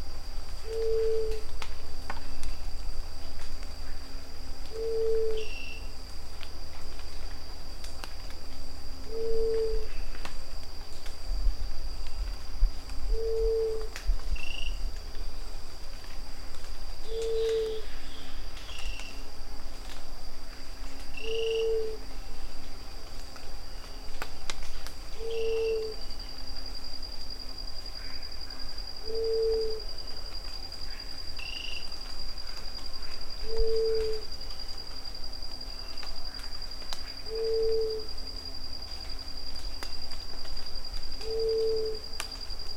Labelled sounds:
Grey-fronted Dove (Leptotila rufaxilla)
- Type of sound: song